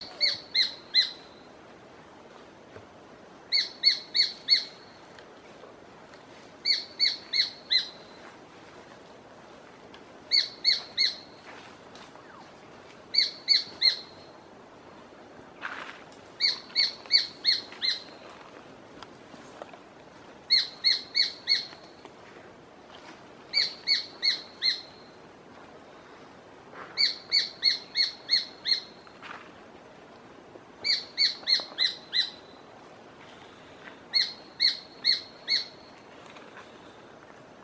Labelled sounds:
Black-billed Treehunter (Thripadectes melanorhynchus)
- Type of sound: song
- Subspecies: melanorhynchus
- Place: V/Campucana Mocoa, Putumayo, Colombia
- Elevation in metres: 1100
- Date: 2016-02-27 11:50